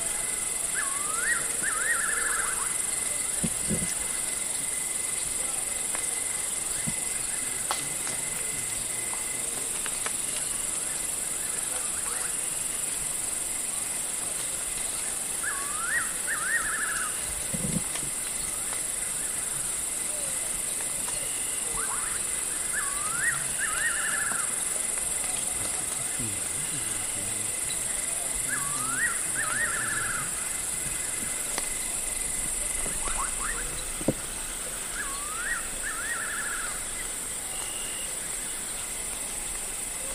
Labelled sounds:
Fiery-necked Nightjar (Caprimulgus pectoralis)
- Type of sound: song